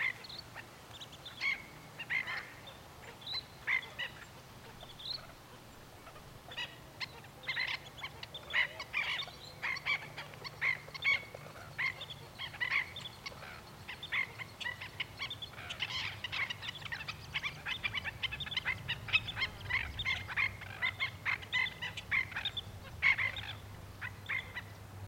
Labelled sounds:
Black-necked Stilt (Himantopus mexicanus)
- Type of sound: call